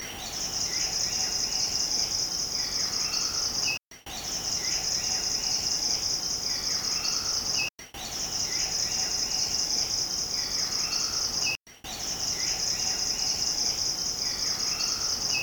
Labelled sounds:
Chapin's Apalis (Apalis chapini)
- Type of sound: song
- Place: Kimhandu Hill, Kipalu camp, Uluguru South F.R, Morogoro Region, Tanzania
- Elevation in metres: 2145
- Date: 1993-10-22 05:43
- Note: One simple sequence repeated four times. Three or four species in the background but sequence too short to useful for these